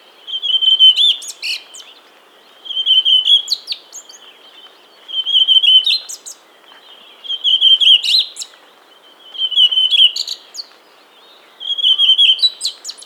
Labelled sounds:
Glossy-black Thrush (Turdus serranus)
- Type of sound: song
- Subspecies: fuscobrunneus
- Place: Ecuador Cabañas San Isidro, Cosanga, Napo, Ecuador
- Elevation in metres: 2100
- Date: 2012-04-04 06:17